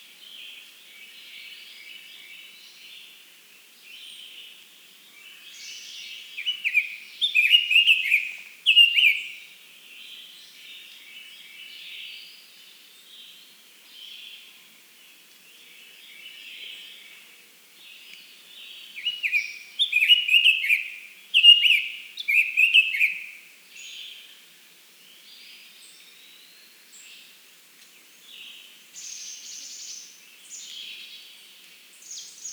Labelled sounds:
Summer Tanager (Piranga rubra)
- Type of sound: song